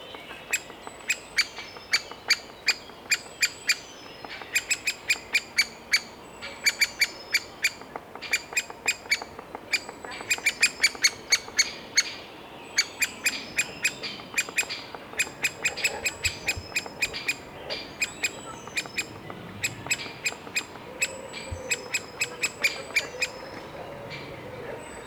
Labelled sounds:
Great Spotted Woodpecker (Dendrocopos major)